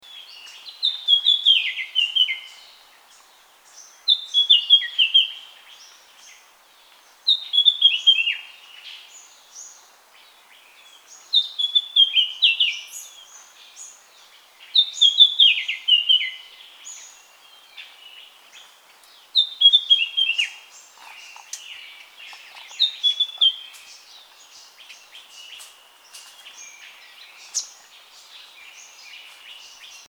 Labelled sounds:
Sharpe's Akalat (Sheppardia sharpei)
- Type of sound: song
- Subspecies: sharpei
- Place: Manyenjere Forest, Nyika NP, Chama, Northern Province, Zambia
- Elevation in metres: 2100
- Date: 2015-12-01 10:11
- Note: Same bird as XC364753